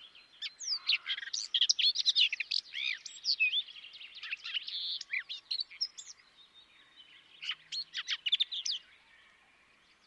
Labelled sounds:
Common Whitethroat (Curruca communis)